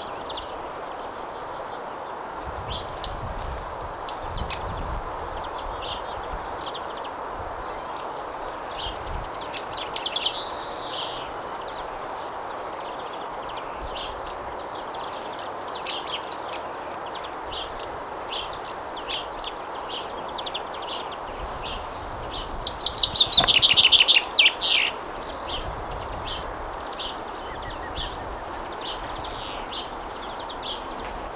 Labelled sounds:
Common Chaffinch (Fringilla coelebs)